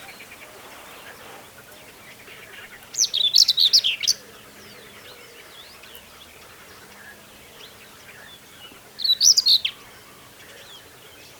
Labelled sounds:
Common Whitethroat (Curruca communis)
- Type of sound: song